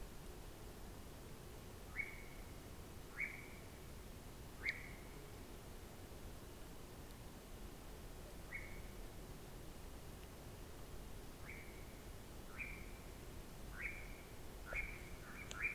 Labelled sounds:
European Nightjar (Caprimulgus europaeus)